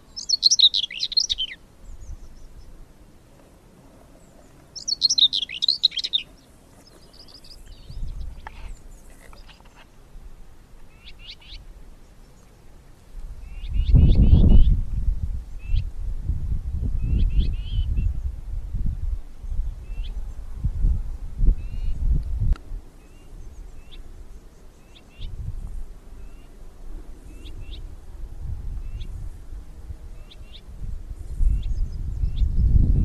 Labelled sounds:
Common Whitethroat (Curruca communis)